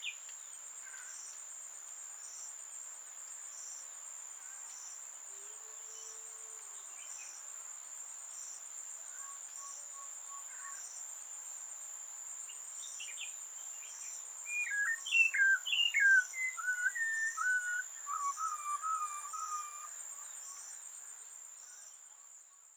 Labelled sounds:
Blue-shouldered Robin-Chat (Cossypha cyanocampter)
- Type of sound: song